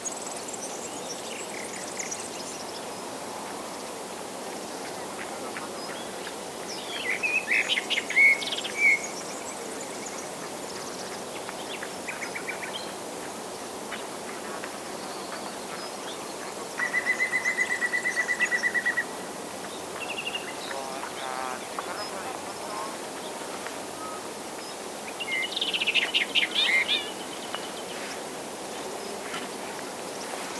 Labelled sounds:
Western Orphean Warbler (Curruca hortensis)
- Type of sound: song